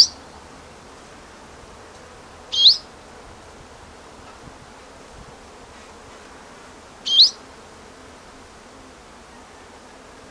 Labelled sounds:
Common Rosefinch (Carpodacus erythrinus)
- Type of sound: call